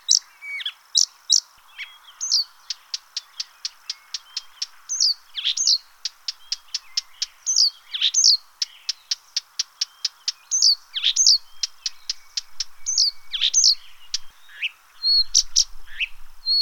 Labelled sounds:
Blyth's Reed Warbler (Acrocephalus dumetorum)